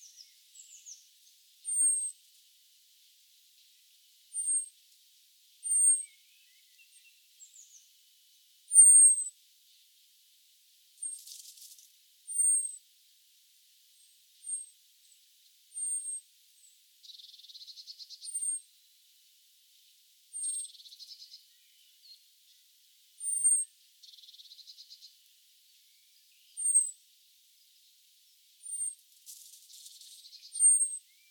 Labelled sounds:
Common Blackbird (Turdus merula)
- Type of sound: whistle
- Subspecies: merula
- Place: Roseraie, Jardin des plantes, Paris, Île-de-France, France
- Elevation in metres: 40
- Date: 2019-04-13 10:00
- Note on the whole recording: Blackbird whistling whilst foraging in the underbrush. Distance: <2m Equipment: Sennheiser ME66/K6, Rycote Windjammer, Tascam DR-05